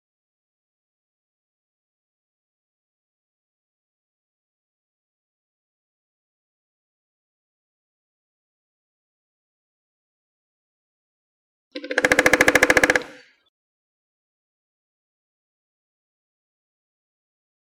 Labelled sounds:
Eurasian Three-toed Woodpecker (Picoides tridactylus)
- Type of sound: drumming